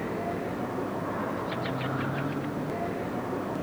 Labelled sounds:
Fieldfare (Turdus pilaris)
- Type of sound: nocturnal flight call
- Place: Plaça Vila VNG - Catalunya, Spain
- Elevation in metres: 20
- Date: 2022-11-11 01:20